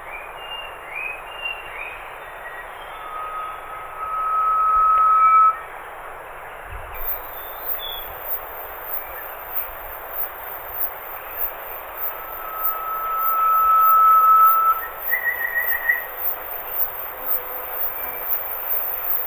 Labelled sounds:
Black-crowned Pitta (Erythropitta ussheri)
- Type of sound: song